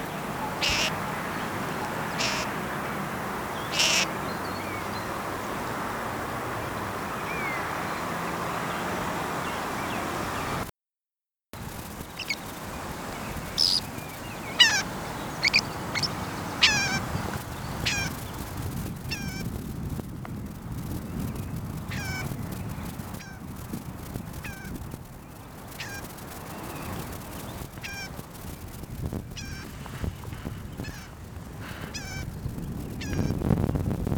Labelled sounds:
Great Grey Shrike (Lanius excubitor)